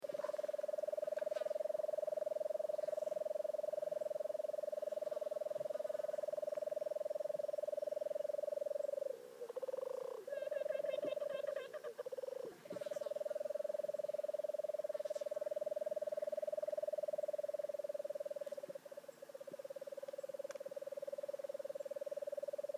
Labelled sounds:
Lesser Nighthawk (Chordeiles acutipennis)
- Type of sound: call, song
- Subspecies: texensis
- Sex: male
- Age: adult
- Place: Whitewater Draw WA, near McNeal, Cochise Co, Arizona, United States
- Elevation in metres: 1200
- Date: 2020-04-29 18:52
- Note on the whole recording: cont. same bird, singing from on or close to the ground in low desert scrub, giving a few excited calls early, and then some similar and different calls as I tried to get closer and it flushed, when it was seen for the first time; interval altered at 1:44 by 15 seconds as I moved closer, after which calls are in response to my approach as it flushed; fourth in a series of recordings